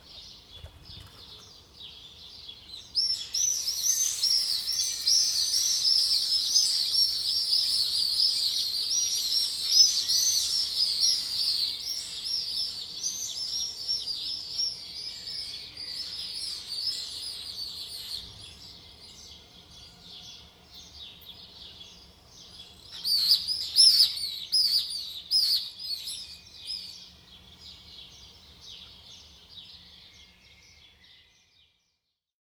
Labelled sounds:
Pallid Swift (Apus pallidus)